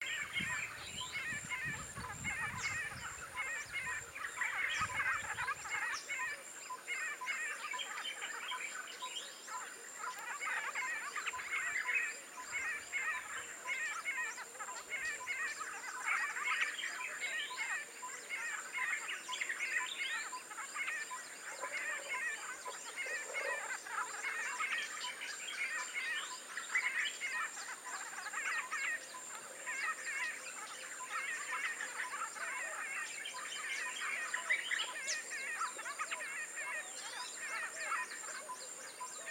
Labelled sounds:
Yellow-browed Camaroptera (Camaroptera superciliaris)
- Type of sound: song
- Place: Abrafo Forest, Ghana
- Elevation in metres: 170
- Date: 2022-12-31 16:00